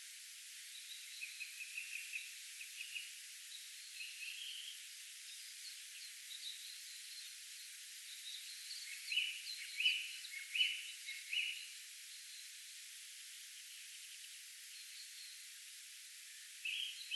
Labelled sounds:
Song Thrush (Turdus philomelos)
- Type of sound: song